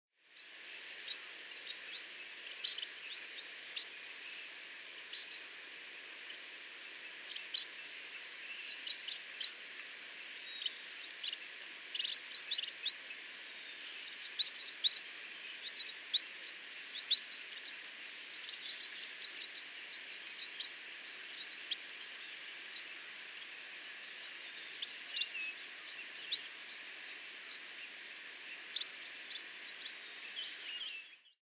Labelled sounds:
White-rumped Munia (Lonchura striata)